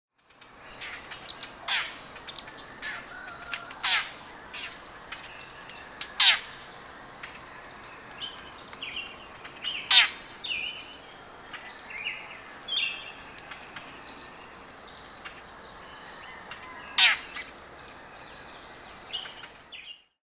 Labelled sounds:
Yellow-breasted Chat (Icteria virens)
- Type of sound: call
- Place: Bird and Butterfly Garden, Tijuana River Valley Regional Park, San Diego Co, California, United States
- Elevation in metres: 10
- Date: 2019-07-09 05:24